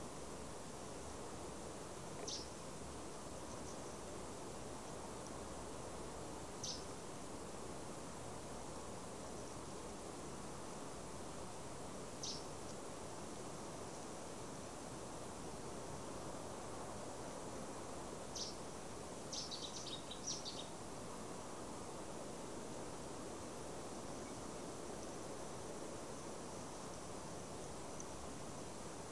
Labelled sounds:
Cetti's Warbler (Cettia cetti)
- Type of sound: song